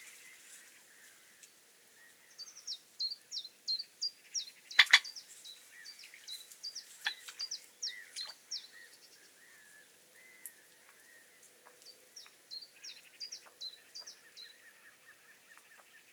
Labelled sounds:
Common Moorhen (Gallinula chloropus)
- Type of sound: call